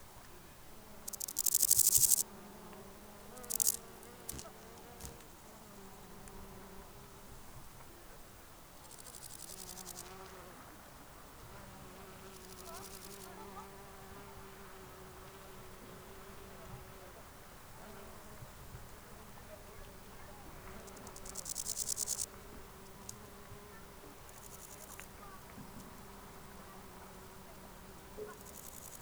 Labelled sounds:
Chorthippus binotatus
- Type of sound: calling song
- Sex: male
- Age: adult
- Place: Bretagne, Crozon, E. St.Hernot, France
- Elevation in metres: 90
- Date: 1992-07-31
- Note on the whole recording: geluiden v. zee, mensen en bijen, social: m